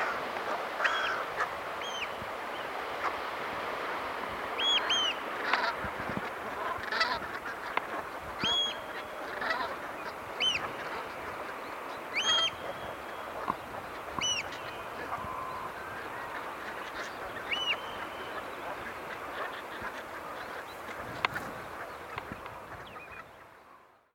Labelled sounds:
Brant Goose (Branta bernicla)
- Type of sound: call